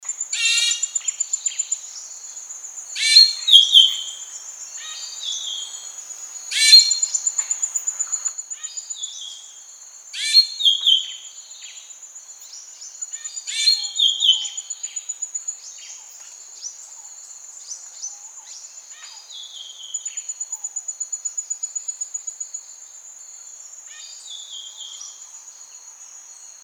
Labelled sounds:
Hair-crested Drongo (Dicrurus hottentottus)
- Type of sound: song
- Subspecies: viridinitens
- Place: North Siberut, Kepulauan Mentawai, West Sumatra, Indonesia
- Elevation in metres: 50
- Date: 2019-08-24 06:56